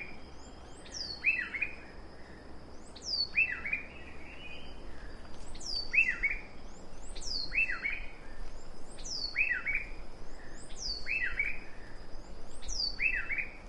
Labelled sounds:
Grey-breasted Wood Wren (Henicorhina leucophrys)
- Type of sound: song